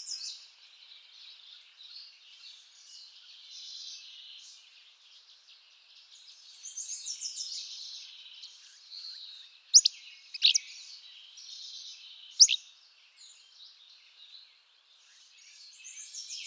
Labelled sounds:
Hammond's Flycatcher (Empidonax hammondii)